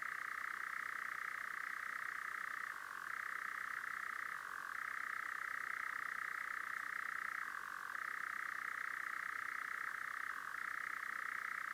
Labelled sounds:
European Nightjar (Caprimulgus europaeus)
- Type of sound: song